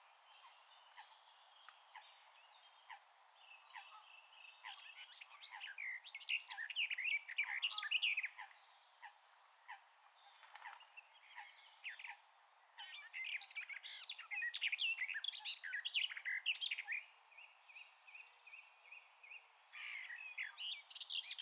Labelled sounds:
Garden Warbler (Sylvia borin)
- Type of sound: song